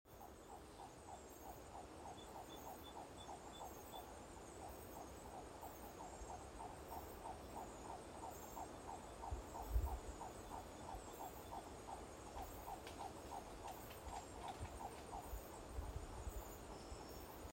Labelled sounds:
Large-tailed Nightjar (Caprimulgus macrurus)
- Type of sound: call
- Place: Chili Beach, Iron Range NP, Queensland, Australia
- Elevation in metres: 20
- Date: 2022-09-24 19:30
- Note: A bird calling at night near the campground